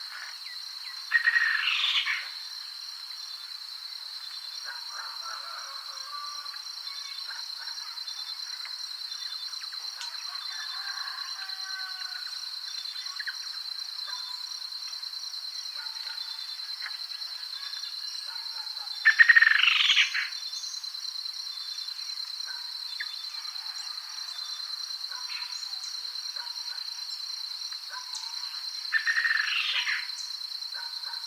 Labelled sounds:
Rusty-winged Antwren (Herpsilochmus frater)
- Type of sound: song
- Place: Aguas Verdes, San Martin, Peru
- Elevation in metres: 1100
- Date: 2015-07-01 08:00